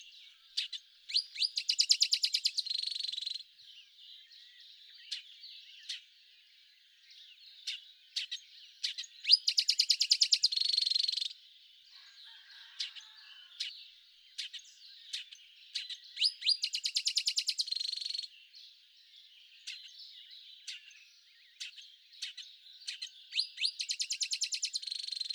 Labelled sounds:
White-throated Towhee (Melozone albicollis)
- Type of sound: call, song
- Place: Oaxaca, San Augustin Etla, terreno de Golf, Mexico
- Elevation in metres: 1700
- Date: 2020-04-29 07:00
- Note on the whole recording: wildtronics mono amplified tascam DR05 Aufilter a -1.5 and Normalized at -10db